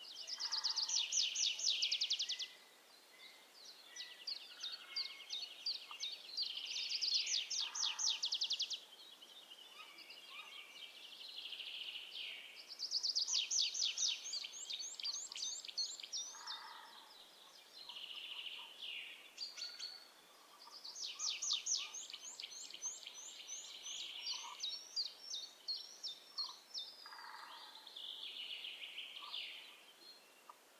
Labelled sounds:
Tree Pipit (Anthus trivialis)
- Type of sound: song